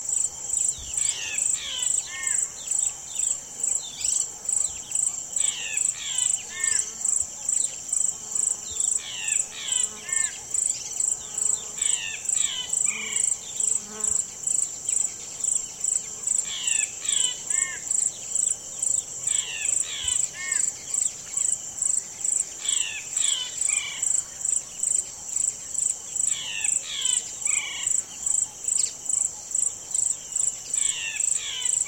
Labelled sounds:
Fork-tailed Drongo (Dicrurus adsimilis)
- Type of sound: song
- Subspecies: divaricatus
- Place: Sinématiali, Korhogo, Savanes District, Ivory Coast
- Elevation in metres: 320
- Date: 2017-07-06 07:00